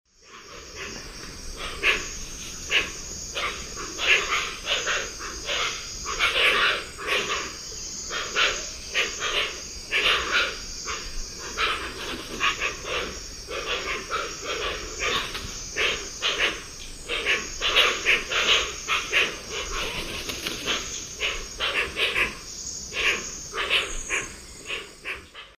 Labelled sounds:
Hoatzin (Opisthocomus hoazin)
- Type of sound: call
- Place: Sucumbíos: 'La Selva Jungle Lodge', n bank Río Napo, Ecuador
- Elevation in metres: 220